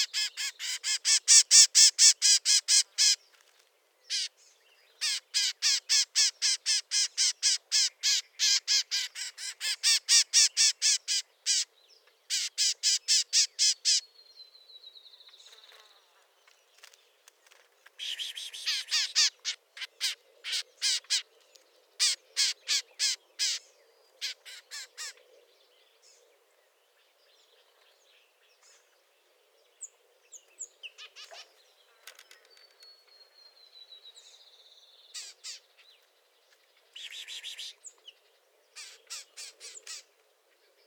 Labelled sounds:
Bell's Vireo (Vireo bellii)
- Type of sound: call